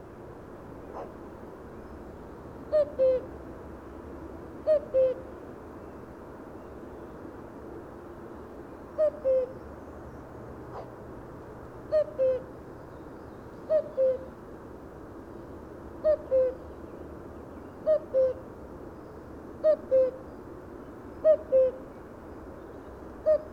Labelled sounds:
Common Cuckoo (Cuculus canorus)